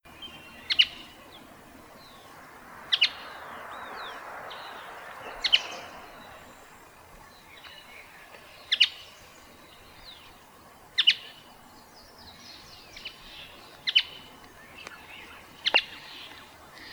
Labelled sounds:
Grey Silky-flycatcher (Ptiliogonys cinereus)
- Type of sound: flight call, hunting
- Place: Guatemala El Astillero, Reserva Comunal, San Bartolomé Milpas Altas, Sacatepequez, Guatemala
- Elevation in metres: 2300
- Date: 2013-04-19 08:30